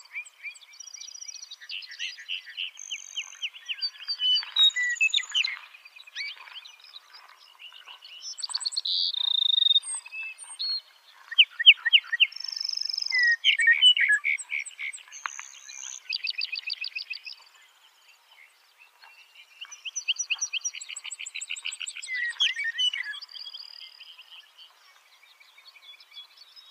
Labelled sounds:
Lark Bunting (Calamospiza melanocorys)